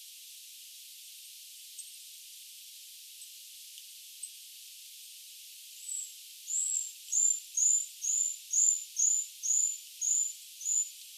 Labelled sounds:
Goldcrest (Regulus regulus)
- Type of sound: call